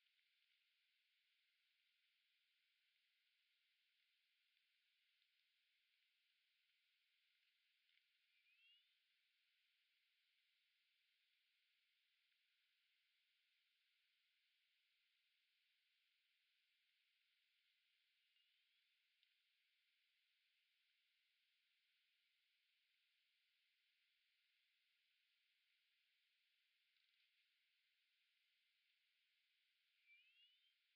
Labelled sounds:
Dupont's Lark (Chersophilus duponti)
- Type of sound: call